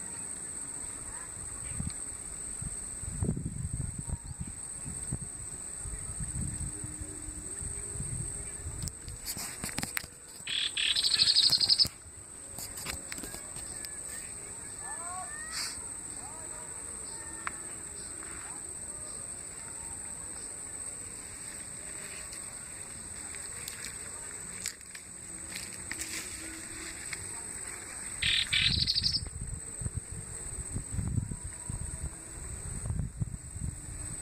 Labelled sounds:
Chestnut-capped Babbler (Timalia pileata)
- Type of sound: call